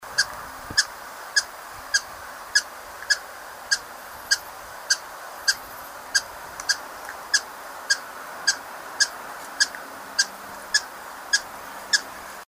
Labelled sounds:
Hooded Visorbearer (Augastes lumachella)
- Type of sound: call
- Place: Morro do Pai Inácio, Chapada Diamantina, Bahia, Brazil
- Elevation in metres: 1100
- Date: 2011-08-12